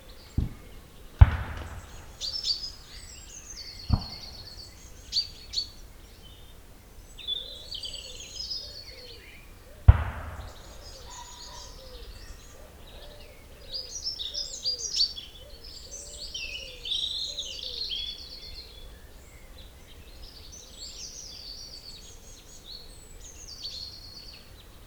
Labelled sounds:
Great Spotted Woodpecker (Dendrocopos major)